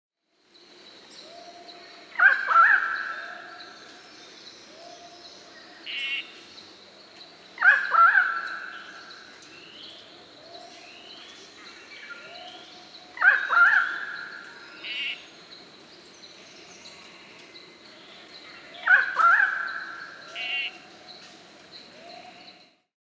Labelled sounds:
Pied Currawong (Strepera graculina)
- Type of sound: song
- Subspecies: robinsoni
- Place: Ravenshoe District, Queensland, Australia
- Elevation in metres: 1000
- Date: 2020-01-20 08:00